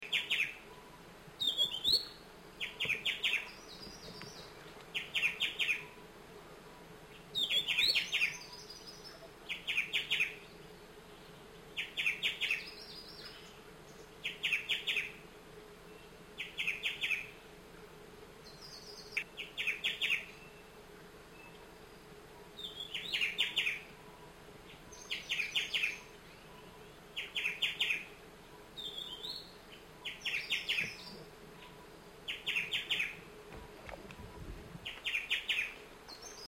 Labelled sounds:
Blyth's Shrike-babbler (Pteruthius aeralatus)
- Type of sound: call
- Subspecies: annamensis
- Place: Bach Ma National Park, Vietnam
- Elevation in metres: 1000
- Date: 2016-01-15 08:00
- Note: Several birds seemed to be responding to the distant call of a Collared Owlet